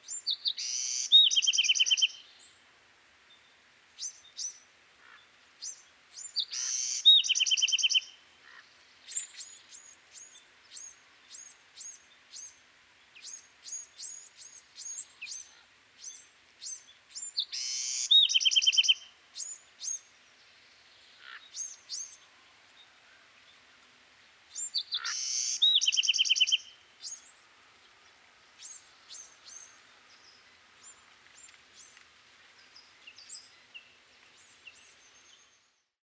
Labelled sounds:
Bewick's Wren (Thryomanes bewickii)